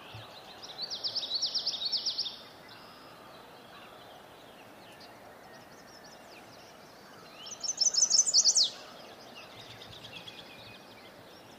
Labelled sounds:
Chestnut-sided Warbler (Setophaga pensylvanica)
- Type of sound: song